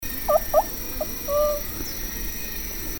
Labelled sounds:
Plumbeous Pigeon (Patagioenas plumbea)
- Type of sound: song
- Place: Conceicao de Ibitipoca, MG, Brazil
- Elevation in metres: 1200
- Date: 2001-03-14 10:49
- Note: Scrubby secondary forest on road out of town and down serra - unfortunately only one voc